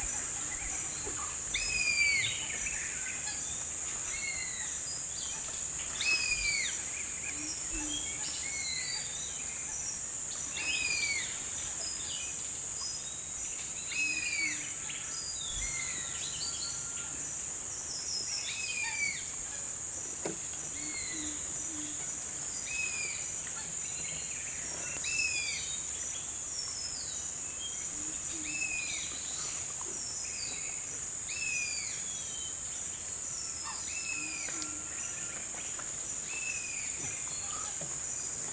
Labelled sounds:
Black-and-yellow Broadbill (Eurylaimus ochromalus)
- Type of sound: call
- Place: Kinabatangan Jungle Camp, Lower Kinabatangan River, Sabah, Borneo, Malaysia
- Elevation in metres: 20
- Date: 2018-02-20 09:00